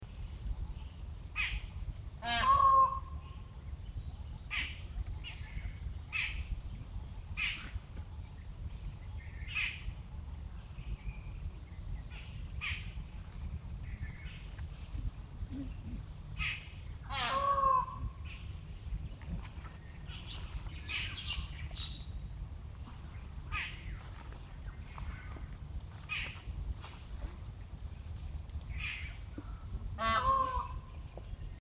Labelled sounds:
Indian Peafowl (Pavo cristatus)
- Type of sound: call, song
- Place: Hattisar, Chitwan, Nepal
- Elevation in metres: 190
- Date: 2016-07-08 06:45